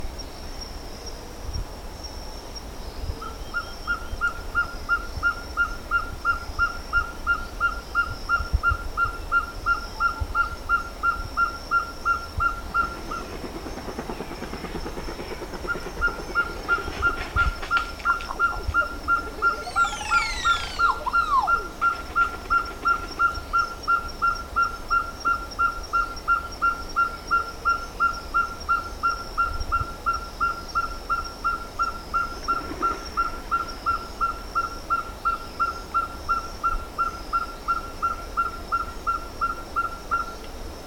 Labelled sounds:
Ferruginous Pygmy Owl (Glaucidium brasilianum)
- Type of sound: song
- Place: Domingos Martins, Espírito Santo, Brazil
- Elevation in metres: 300
- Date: 2017-09-11 17:00